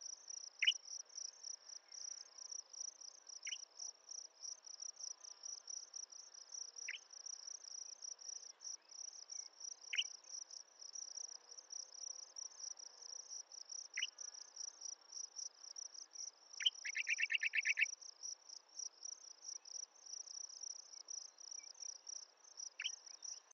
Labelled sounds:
Western Meadowlark (Sturnella neglecta)
- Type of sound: call